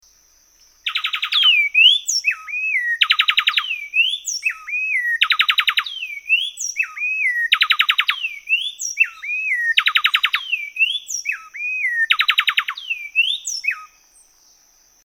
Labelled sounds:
Coraya Wren (Pheugopedius coraya)
- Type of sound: song
- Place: Miazi, Zamora-Chinchipe, Ecuador
- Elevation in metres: 950
- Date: 2011-08-15 07:30